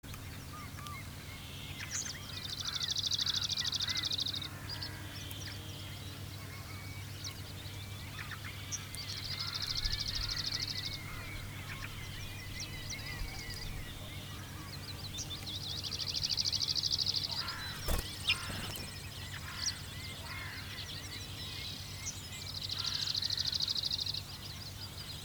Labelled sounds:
Arctic Warbler (Phylloscopus borealis)
- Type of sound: call, song
- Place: Zapolyarnyy rayon, Nenetskiy, Russian Federation
- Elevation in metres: 0
- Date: 2017-06-22 22:30